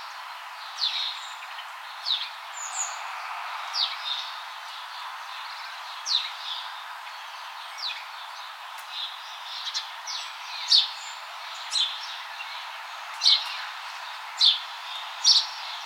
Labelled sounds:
House Sparrow (Passer domesticus)